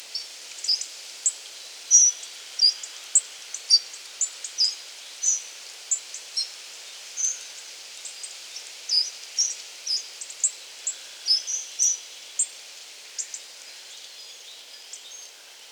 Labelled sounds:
Hawfinch (Coccothraustes coccothraustes)
- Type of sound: call, song
- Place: Hesse (near Bad Vilbel), Darmstadt, Hessen, Germany
- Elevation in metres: 150
- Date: 2021-03-05 10:30